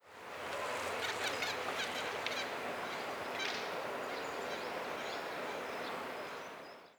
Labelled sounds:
Great Spotted Woodpecker (Dendrocopos major)
- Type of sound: wing beats
- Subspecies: hispanus
- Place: Área Metropolitalitana y Corredor del Henares (near Madrid), Madrid, Comunidad de Madrid, Spain
- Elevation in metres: 650
- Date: 2015-03-03 17:00